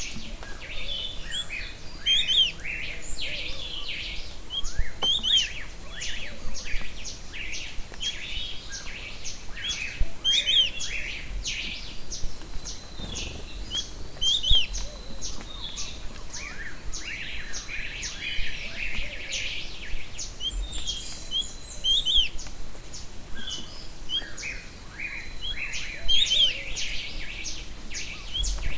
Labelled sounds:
Bolivian Tyrannulet (Zimmerius bolivianus)
- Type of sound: song